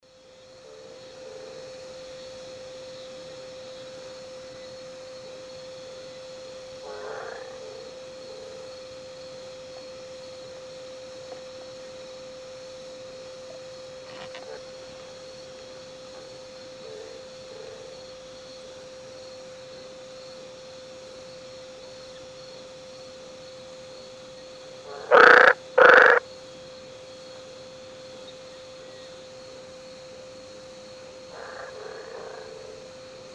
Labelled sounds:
Masked Tree Frog (Smilisca phaeota)
- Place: Imbabura, east of Lita, Ecuador
- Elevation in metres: 650
- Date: 1987-10-15 20:50
- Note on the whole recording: ID by Hoogmoed: Smilisca phaeota